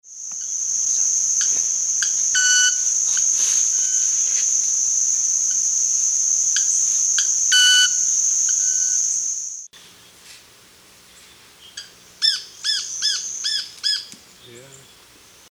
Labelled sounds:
Club-winged Manakin (Machaeropterus deliciosus)
- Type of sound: call, song, lek song
- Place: Pichincha: ridge between Río Mindo and Río Nambillo, 3 km SE Mindo, Ecuador
- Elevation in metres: 1450
- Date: 1993-11-12